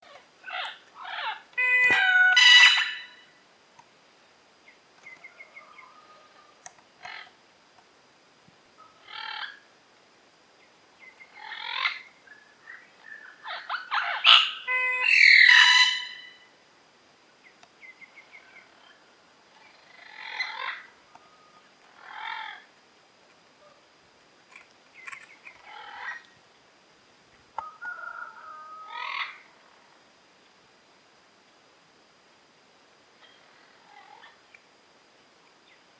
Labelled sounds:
Orange-winged Amazon (Amazona amazonica)
- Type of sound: song
- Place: Santa Rita do Novo Destino, Goiás, Chácara Jayrson, Brazil
- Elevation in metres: 500
- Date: 2020-06-23 6:37